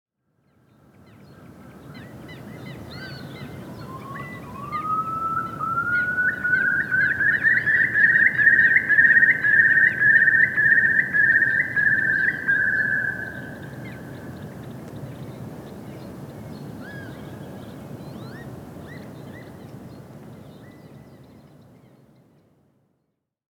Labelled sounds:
Eurasian Curlew (Numenius arquata)
- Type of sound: song
- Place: Storsjödeltat, Ljungdalen Jämtland, Sweden
- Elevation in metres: 550
- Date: 2022-06-02 18:30